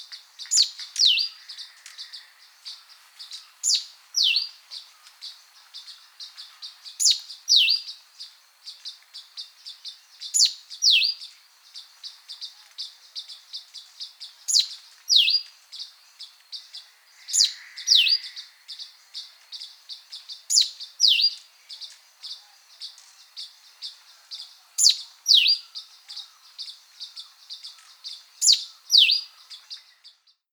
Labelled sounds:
Santa Marta Brushfinch (Atlapetes melanocephalus)
- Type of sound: song
- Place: El Dorado Lodge, Santa Marta, Magdalena, Colombia
- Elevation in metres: 1900
- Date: 2020-01-20 06:00